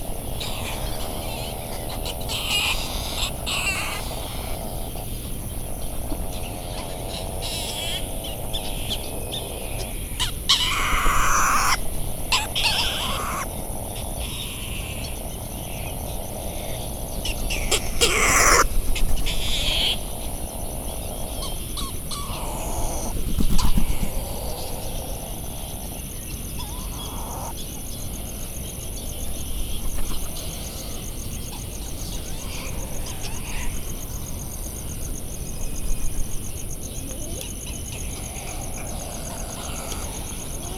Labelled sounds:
Bonin Petrel (Pterodroma hypoleuca)